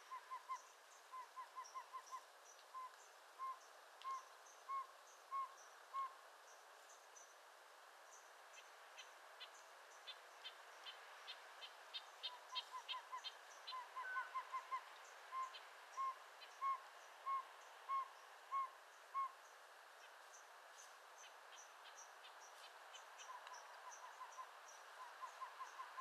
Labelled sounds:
Mountain Pygmy Owl (Glaucidium gnoma)
- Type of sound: call